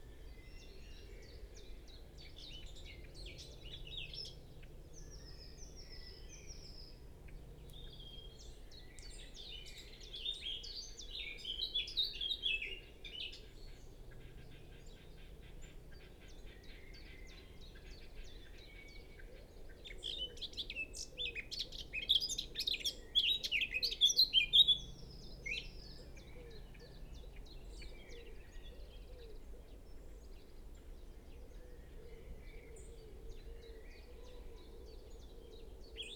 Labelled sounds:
Eurasian Blackcap (Sylvia atricapilla)
- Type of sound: song
- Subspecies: atricapilla
- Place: Ryedale District, (near West Lutton), North Yorkshire, England, United Kingdom
- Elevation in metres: 100
- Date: 2021-04-27 06:33